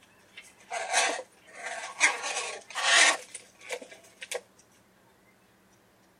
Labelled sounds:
Hooded Crow (Corvus cornix)
- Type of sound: subsong
- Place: Berlin-Kreuzberg, Germany
- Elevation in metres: 40
- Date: 2022-06-22 10:30